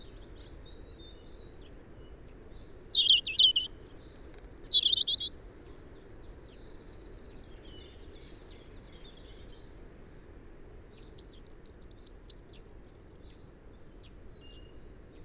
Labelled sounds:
European Robin (Erithacus rubecula)
- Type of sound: song
- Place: Ryedale District (near Helperthorpe), North Yorkshire, England, United Kingdom
- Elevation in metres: 80
- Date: 2017-03-14 05:04